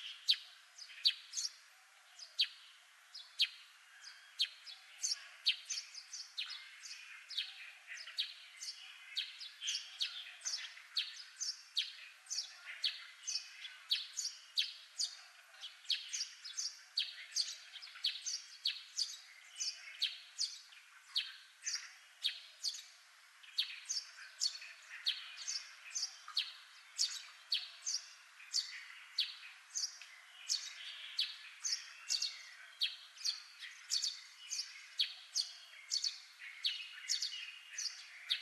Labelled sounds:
Eurasian Tree Sparrow (Passer montanus)